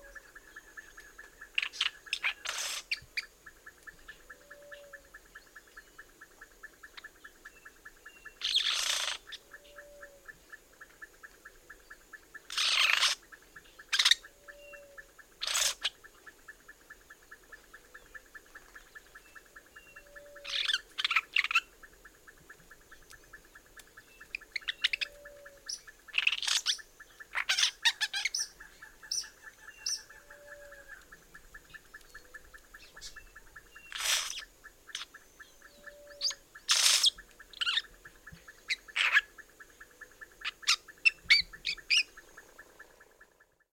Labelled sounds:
Yellow-rumped Cacique (Cacicus cela)